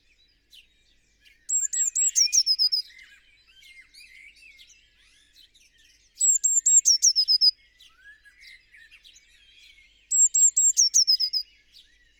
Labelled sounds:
Eurasian Blue Tit (Cyanistes caeruleus)